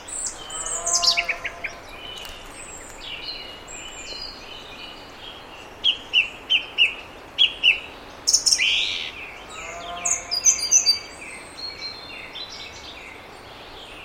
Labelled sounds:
Song Thrush (Turdus philomelos)
- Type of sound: song